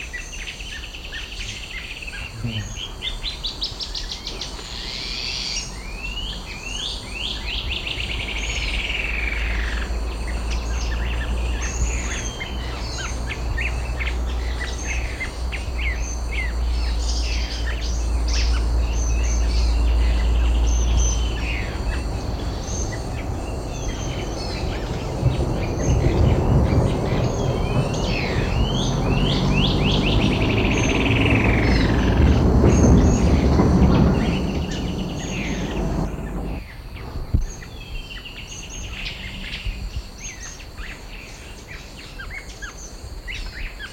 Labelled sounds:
Cinereous Antshrike (Thamnomanes caesius)
- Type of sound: song